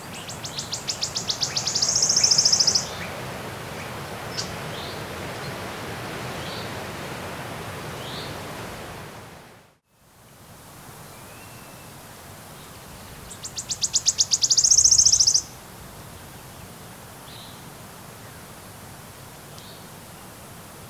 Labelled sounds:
Wood Warbler (Phylloscopus sibilatrix)
- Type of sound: song